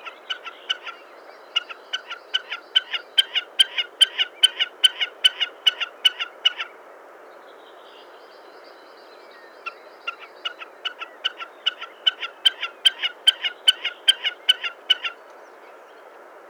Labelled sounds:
Common Snipe (Gallinago gallinago)
- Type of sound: call